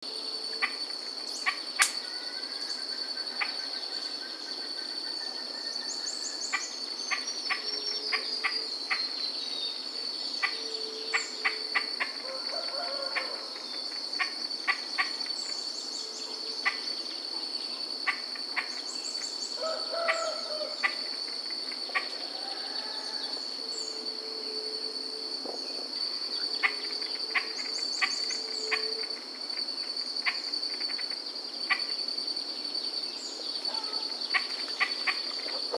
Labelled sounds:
Henna-capped Foliage-gleaner (Clibanornis rectirostris)
- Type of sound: song
- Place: Botelhos, Minas Gerais, Brazil
- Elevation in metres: 900
- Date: 2021-02-22 06:30
- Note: FCF 02925